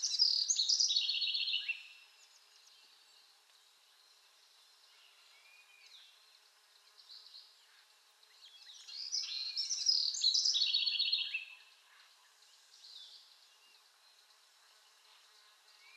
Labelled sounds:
House Wren (Troglodytes aedon)
- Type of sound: song